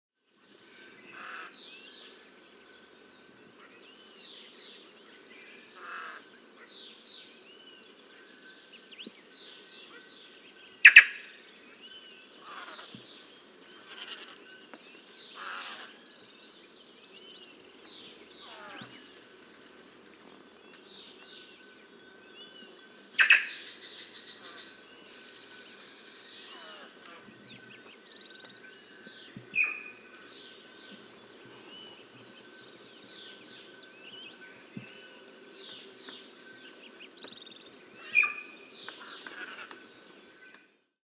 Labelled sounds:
Plush-crested Jay (Cyanocorax chrysops)
- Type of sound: call
- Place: Santa Laura pass, Salta, Argentina
- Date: 2013-10-16 09:00